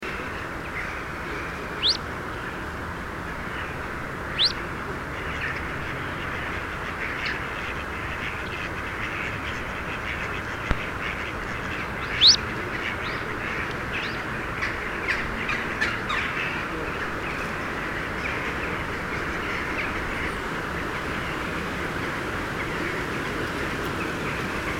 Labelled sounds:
Mandarin Duck (Aix galericulata)
- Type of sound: song
- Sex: female, male
- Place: Warszawa (near Warsaw), Warszawa, Mazowieckie, Poland
- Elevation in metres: 90
- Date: 2013-01-05 12:00
- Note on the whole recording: Males (8) aproaching females (6)